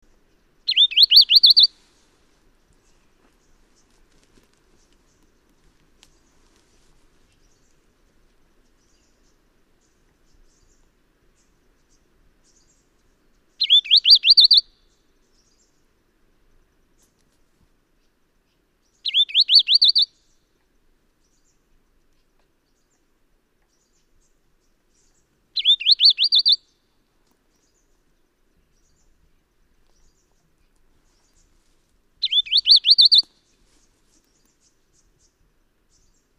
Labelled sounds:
Mishmi Wren-Babbler (Spelaeornis badeigularis)
- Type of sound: song
- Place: Mayodia Pass, Arunachal Pradesh, India
- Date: 2006-03-16